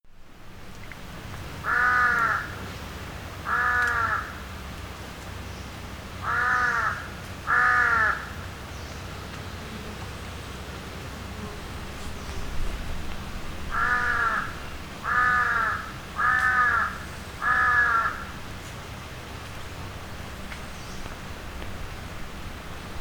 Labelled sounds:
Large-billed Crow (Corvus macrorhynchos)
- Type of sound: song
- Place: Khlong Suan, Khlong Saeng Wildlife Sanctuary, Suratthani Province, Thailand
- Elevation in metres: 110
- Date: 2016-02-08 08:30
- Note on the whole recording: The birds at Chiew Larn appear to have smallish bills and may in fact be C. levaillantii. Phylogeny and distribution are still not clear. Hopefully recordings will help to clarify